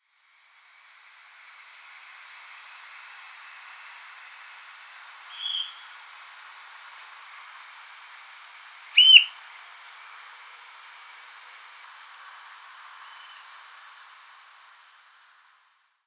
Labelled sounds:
Eurasian Oystercatcher (Haematopus ostralegus)
- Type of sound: flight call
- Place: Arnhem, Arnhem, Gelderland, Netherlands
- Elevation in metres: 10
- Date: 2019-02-19 22:37